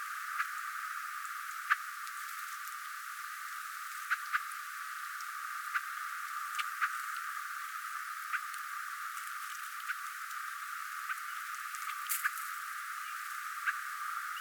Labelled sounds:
Fieldfare (Turdus pilaris)
- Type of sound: call